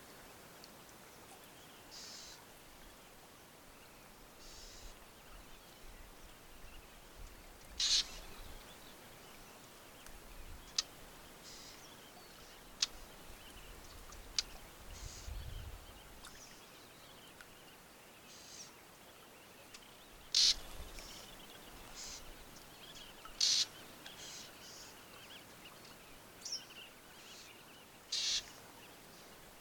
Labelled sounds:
Paddyfield Warbler (Acrocephalus agricola)
- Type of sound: call